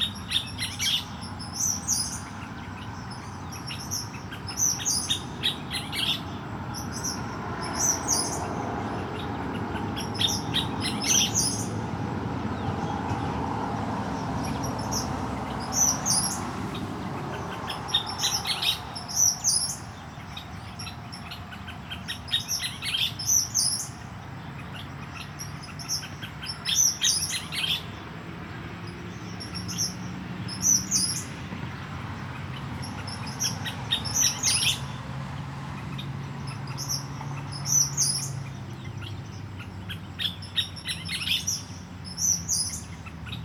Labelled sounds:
Scissor-tailed Flycatcher (Tyrannus forficatus)